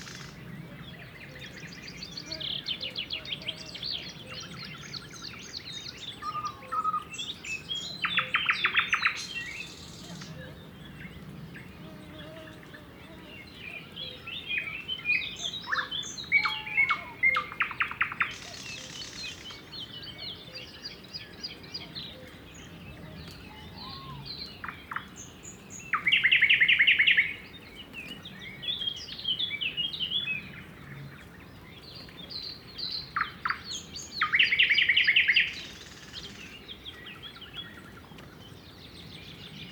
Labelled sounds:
Thrush Nightingale (Luscinia luscinia)
- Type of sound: song